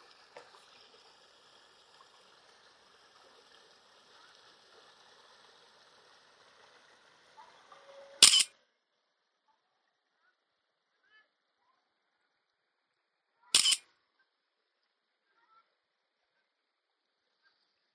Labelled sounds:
Ruddy Shelduck (Tadorna ferruginea)
- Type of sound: call